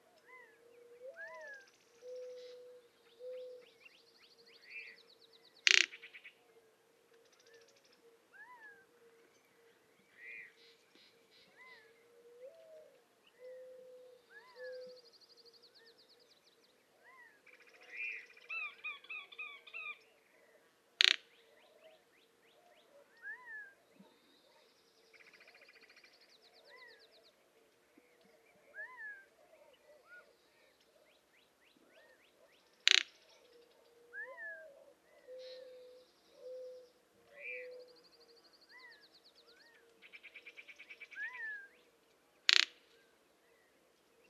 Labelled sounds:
Greater Roadrunner (Geococcyx californianus)
- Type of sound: bill rattle